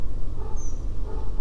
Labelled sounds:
Spotted Flycatcher (Muscicapa striata)
- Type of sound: nocturnal flight call
- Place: Rosslare Harbour, Wexford, County Wexford, Ireland
- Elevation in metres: 20
- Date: 2022-08-14 00:30